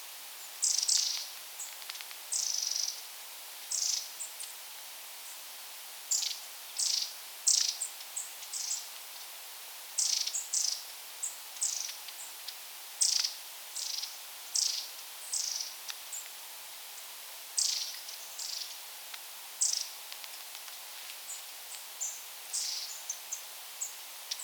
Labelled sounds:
Long-tailed Tit (Aegithalos caudatus)
- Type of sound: call